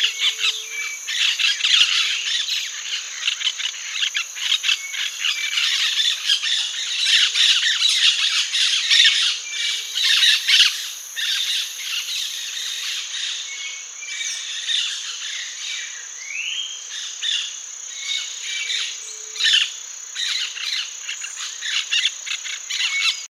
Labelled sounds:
Orange-fronted Parakeet (Eupsittula canicularis)
- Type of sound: call